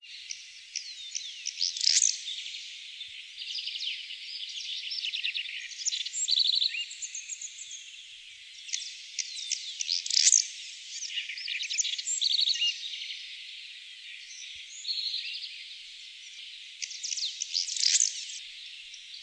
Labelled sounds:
Short-tailed Field Tyrant (Muscigralla brevicauda)
- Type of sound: song
- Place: Lomas de Lachay, Lima, Peru
- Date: 2008-07-23 09:00
- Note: ID certainty 100%. (Archiv. tape 531 side A track 31 seq. A)